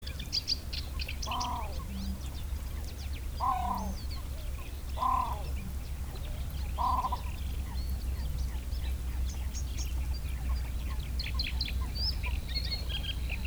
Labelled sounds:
Great Crested Grebe (Podiceps cristatus)
- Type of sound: call
- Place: Apanasenkovskiy rayon, Stavropolskiy kray, Russian Federation
- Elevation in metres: 10
- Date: 2017-04-14 06:30